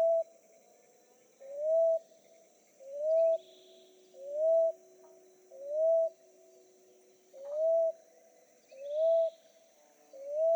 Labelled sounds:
Common Ground Dove (Columbina passerina)
- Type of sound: song